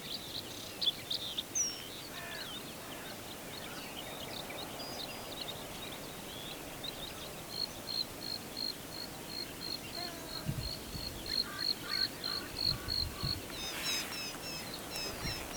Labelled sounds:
Bluethroat (Luscinia svecica)
- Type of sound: song